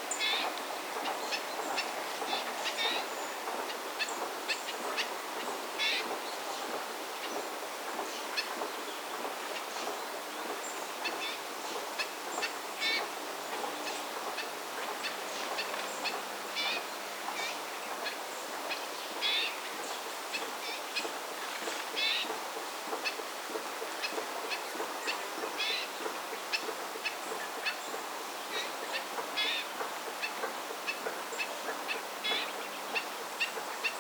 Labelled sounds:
Garden Warbler (Sylvia borin)
- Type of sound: call